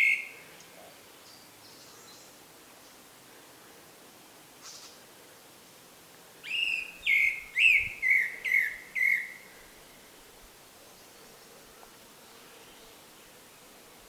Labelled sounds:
Comoros Thrush (Turdus bewsheri)
- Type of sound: song